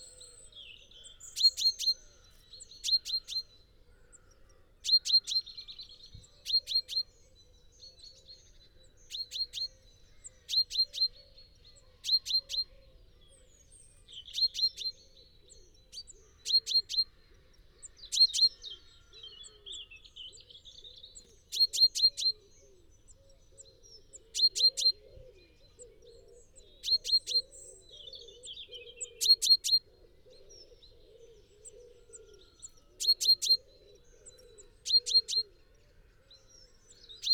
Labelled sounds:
Great Tit (Parus major)
- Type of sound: call